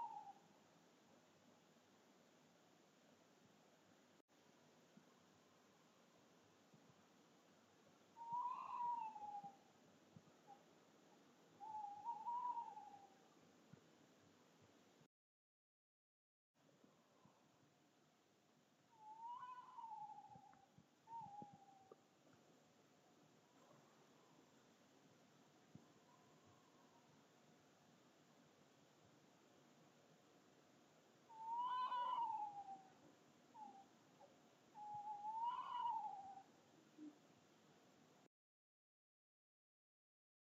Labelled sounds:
Tawny Owl (Strix aluco)
- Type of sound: song